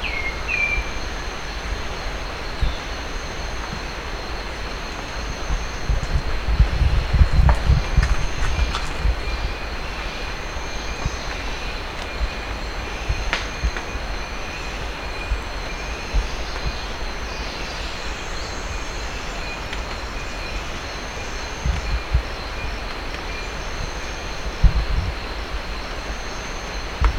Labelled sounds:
Northern Nightingale-Wren (Microcerculus philomela)